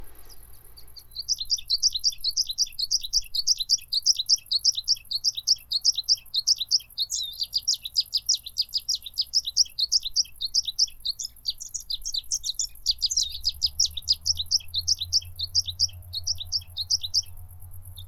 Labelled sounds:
Long-tailed Reed Finch (Donacospiza albifrons)
- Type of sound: song
- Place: Botucatu, São Paulo, Brazil
- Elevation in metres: 850
- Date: 2018-12-28 10:00